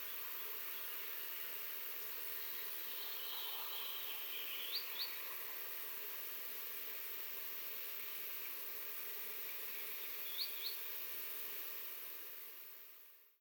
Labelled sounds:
Green Sandpiper (Tringa ochropus)
- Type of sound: nocturnal flight call